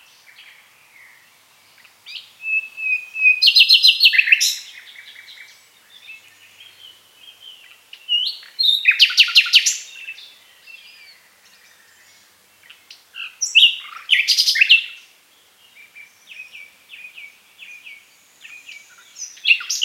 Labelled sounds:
Common Nightingale (Luscinia megarhynchos)
- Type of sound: song